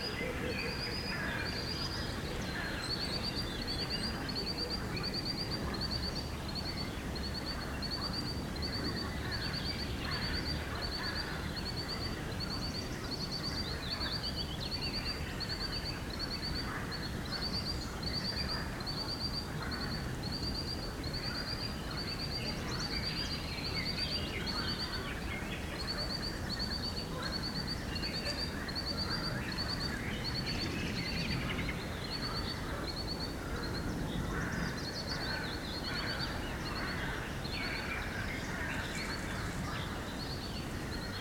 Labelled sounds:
Common Sandpiper (Actitis hypoleucos)